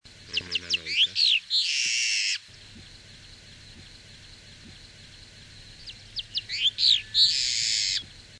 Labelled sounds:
Long-tailed Meadowlark (Leistes loyca)
- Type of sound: song
- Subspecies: loyca
- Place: Arroyo Sanquilcó, west of Puán, Buenos Aires. Coordinates -38.45, -63.25, Argentina
- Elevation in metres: 240
- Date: 1999-12-12 07:30